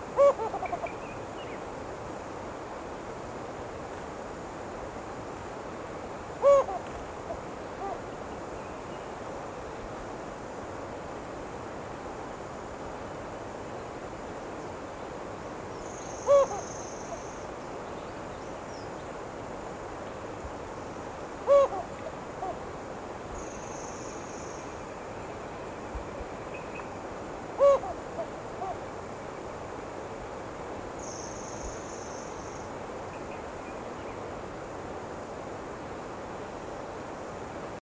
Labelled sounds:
Jocotoco Antpitta (Grallaria ridgelyi)